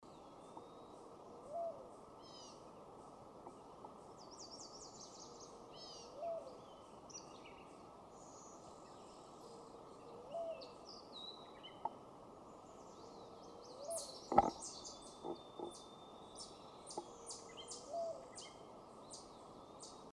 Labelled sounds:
Mourning Dove (Zenaida macroura)
- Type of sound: song
- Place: Cranberry Lake Park, Oakland County, Michigan, United States
- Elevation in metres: 300
- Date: 2016-05-26 09:00
- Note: Editing: Some amplification and cleaning over 1.5 kHz. Equipment: Olympus WS-822 digital recorder with Audio-technica ATR 6550 shotgun